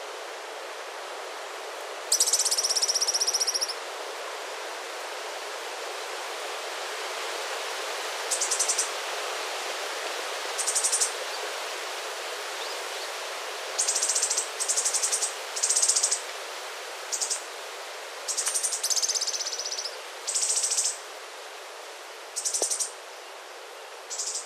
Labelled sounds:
Squamate Antbird (Myrmoderus squamosus)
- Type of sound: call
- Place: Parque do Zizo, Sao Paulo State, Brazil
- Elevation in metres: 700
- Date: 2016-09-07 07:00